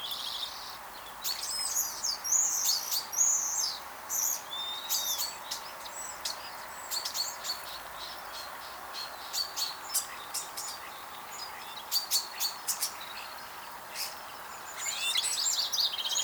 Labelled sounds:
Common Starling (Sturnus vulgaris)